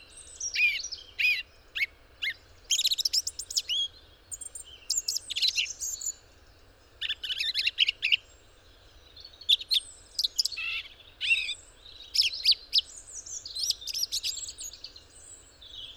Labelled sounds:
Song Thrush (Turdus philomelos)